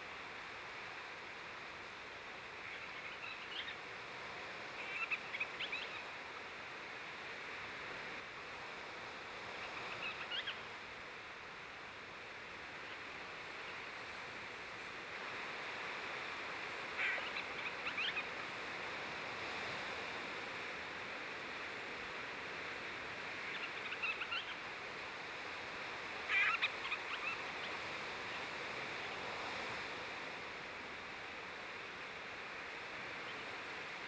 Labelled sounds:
Band-rumped Storm Petrel (Hydrobates castro)
- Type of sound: song